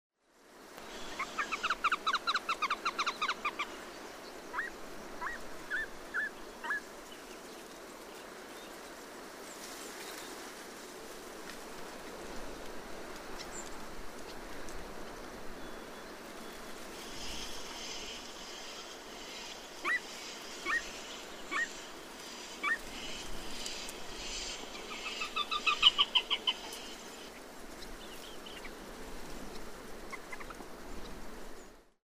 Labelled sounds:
Australian Crake (Porzana fluminea)
- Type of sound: call
- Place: Western Treatment Plant, Victoria, Australia
- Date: 2023-10-12 14:00